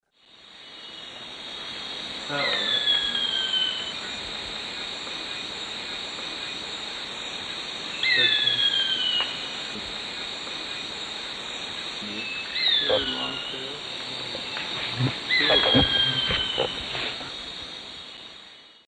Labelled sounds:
Short-tailed Hawk (Buteo brachyurus)
- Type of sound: flight calls
- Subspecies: brachyurus
- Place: Sucumbíos: 'La Selva Jungle Lodge', n bank Río Napo, Ecuador
- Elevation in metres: 250